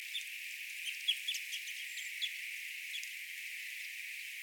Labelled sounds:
Red Crossbill (Loxia curvirostra)
- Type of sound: call
- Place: Union Cemetery, Calgary, Alberta, Canada
- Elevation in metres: 1100
- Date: 2015-11-10 12:30